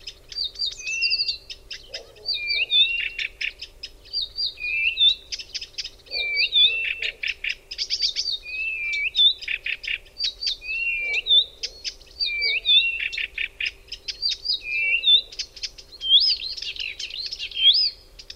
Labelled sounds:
Blyth's Reed Warbler (Acrocephalus dumetorum)